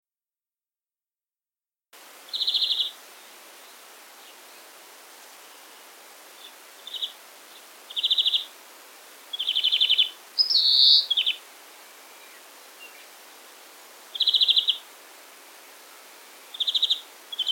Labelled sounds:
European Greenfinch (Chloris chloris)
- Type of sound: song
- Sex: male
- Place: Almargem (near Tavira), Tavira, Faro, Portugal
- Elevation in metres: 10
- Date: 2018-06-08 20:54